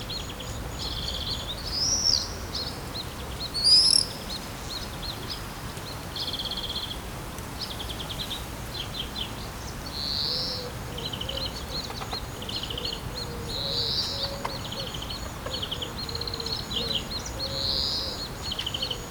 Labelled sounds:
European Greenfinch (Chloris chloris)
- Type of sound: song
- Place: Mata Nacional das Dunas de Vila Real de Santo António (near Vila Real de Santo António), Vila Real de Santo António, Faro, Portugal
- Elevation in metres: 0
- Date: 2019-06-28 11:39